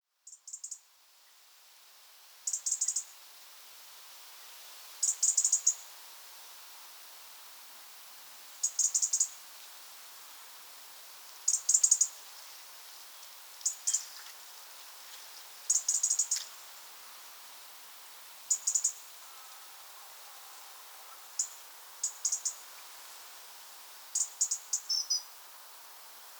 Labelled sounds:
European Robin (Erithacus rubecula)
- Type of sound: alarm call
- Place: Great Britain (near Saint Mellons), Cardiff, Wales, United Kingdom
- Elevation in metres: 10
- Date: 2021-11-07 12:52